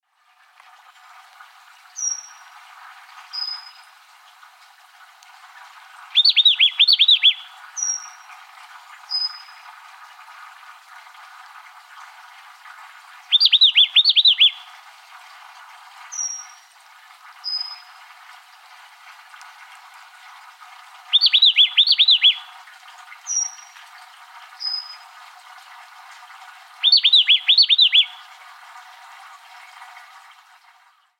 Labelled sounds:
Chin Hills Wren-Babbler (Spelaeornis oatesi)
- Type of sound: song
- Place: Mount Victoria, Myanmar
- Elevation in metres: 1800
- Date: 2013-04-16 15:30
- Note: Habitat and Location: Damp area undergrowth along a stream and small water catchment for a new resort. Mile 1 Natmataung NP. Behaviour: Playback used. The Pygmy XC133361 joined in the chorus of a Chin HIlls Wren-babbler circling the immediate vicinity XC133360. Chin Hills changed song when the Pygmy was singing. In retrospect, I could have been disturbing an unseen nest as this is breeding season for many of the residents. The two of them continued for several minutes as a duet, as if advertising to the other a claim to the same choice spot